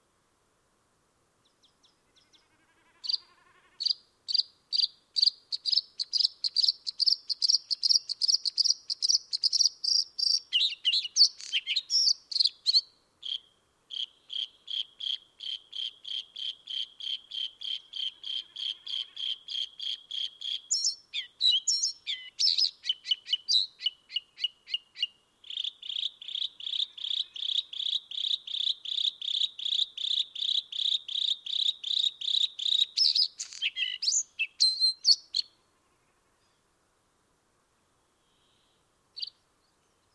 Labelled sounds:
Bluethroat (Luscinia svecica)
- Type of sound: song